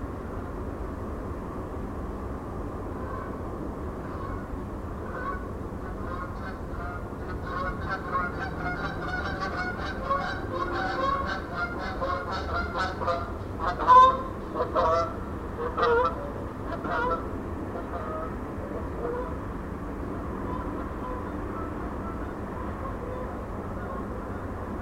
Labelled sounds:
Canada Goose (Branta canadensis)
- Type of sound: nocturnal flight call